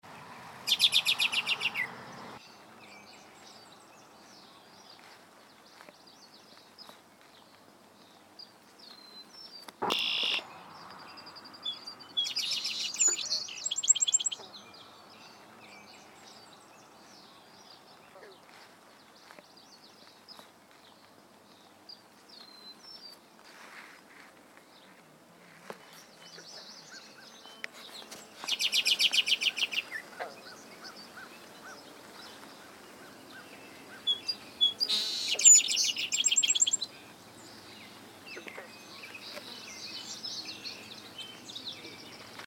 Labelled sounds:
American Robin (Turdus migratorius)
- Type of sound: alarm call
- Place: Hector, Schuyler County, New York, United States
- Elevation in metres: 500
- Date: 2018-06-17 11:30